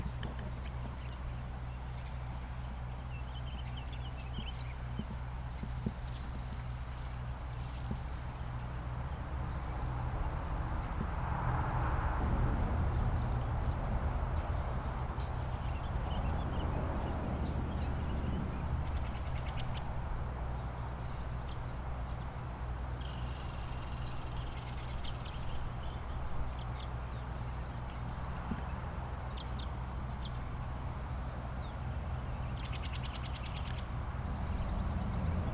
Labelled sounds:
Dark-eyed Junco (Junco hyemalis)
- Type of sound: song
- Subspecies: mearnsi
- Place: Neihart, Cascade County, Montana, United States
- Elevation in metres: 1700
- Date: 2016-03-26 09:17